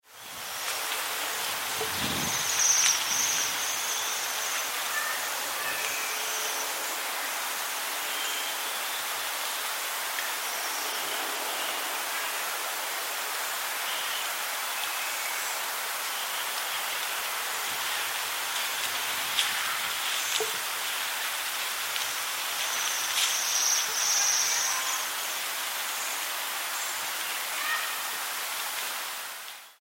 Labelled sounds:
Bohemian Waxwing (Bombycilla garrulus)
- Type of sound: call
- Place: Sidmouth Park, Leyton, United Kingdom
- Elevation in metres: 15
- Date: 2011-01-17 15:20
- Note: Group of 42 Waxwings perched and flying off from Alder tree in a small park